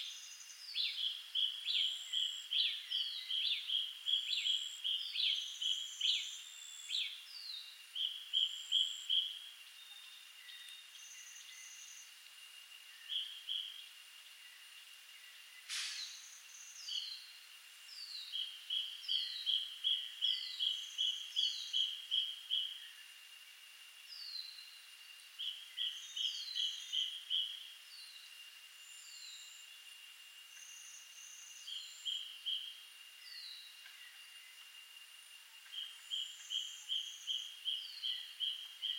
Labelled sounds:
Sharpe's Apalis (Apalis sharpii)
- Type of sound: song